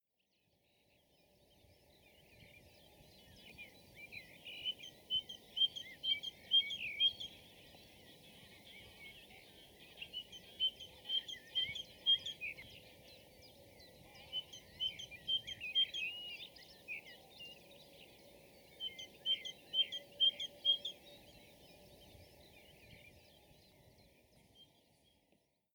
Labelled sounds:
Great Tit (Parus major)
- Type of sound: aberrant, song
- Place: Arnhem, Arnhem, Gelderland, Netherlands
- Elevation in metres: 10
- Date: 2017-04-18 05:57
- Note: A little rough on the edges so to say